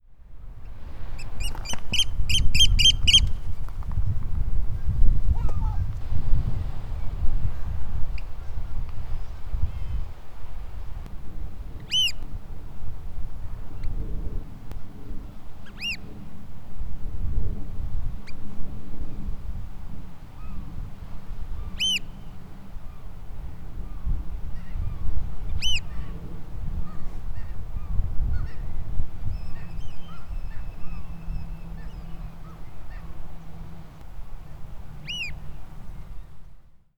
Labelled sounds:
Eurasian Oystercatcher (Haematopus ostralegus)
- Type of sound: call
- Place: Isle of May, Fife, Scotland, United Kingdom
- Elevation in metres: 10
- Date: 2016-06-02 15:00